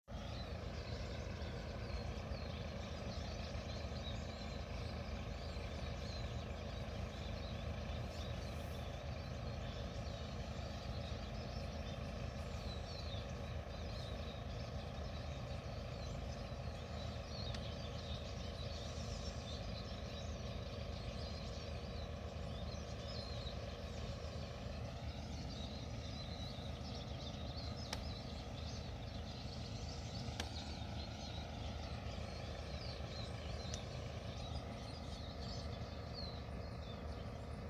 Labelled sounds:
Eurasian Siskin (Spinus spinus)
- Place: Garden near forest, Poland
- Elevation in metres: 128
- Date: 2023-02-23 07:00
- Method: in the hand
- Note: It was a group of birds in the garden near forest. They had white belly and olive-green back and wings with one yellow stripe